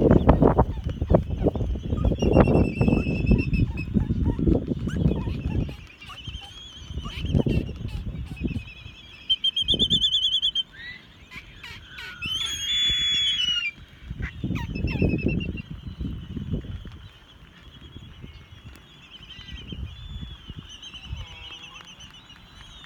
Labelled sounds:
Laysan Albatross (Phoebastria immutabilis)
- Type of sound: call
- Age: adult, nestling
- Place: Kure Atoll, United States
- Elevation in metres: 1
- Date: 2021-02-09 07:00
- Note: Very young chick performing the typical adult descending call at 0:02-0:07. Adults heard calling throughout